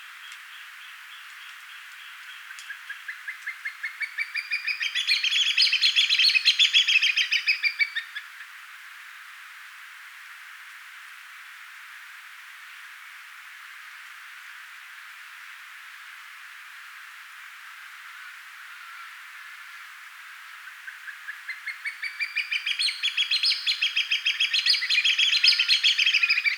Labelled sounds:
Crowned Hornbill (Lophoceros alboterminatus)
- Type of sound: song